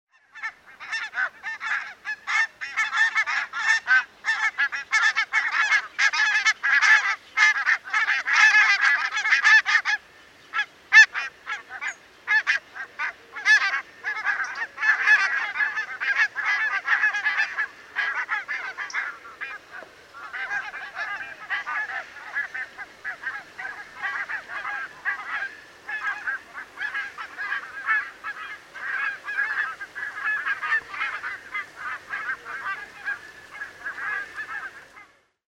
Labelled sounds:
Barnacle Goose (Branta leucopsis)
- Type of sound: flight call
- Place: Ossenisse, Hulst, Zeeland, Netherlands
- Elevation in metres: 0
- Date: 2020-09-20 07:30
- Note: Groups flying from their roost to feeding grounds at dawn